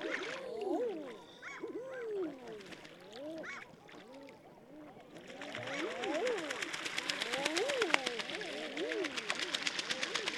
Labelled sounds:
Common Eider (Somateria mollissima)
- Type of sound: call